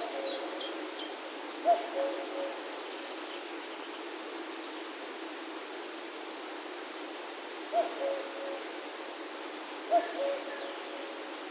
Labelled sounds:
Common Cuckoo (Cuculus canorus)
- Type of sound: song